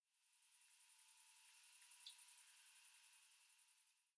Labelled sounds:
Ortolan Bunting (Emberiza hortulana)
- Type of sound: nocturnal flight call
- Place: Cassen, Landes, Nouvelle-Aquitaine, France
- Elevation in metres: 50
- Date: 2020-08-20 02:39
- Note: clear "plik" call. Like in the day. High pass filter (2000 Hz, 12db), fade in, fade out, amplification +5db